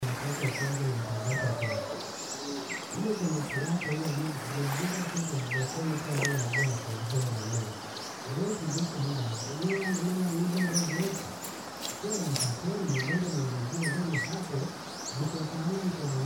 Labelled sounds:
African Emerald Cuckoo (Chrysococcyx cupreus)
- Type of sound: song
- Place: Kirua, Moshi Rural, Kilimanjaro Region, Tanzania
- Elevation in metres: 1200
- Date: 2019-09-28 09:00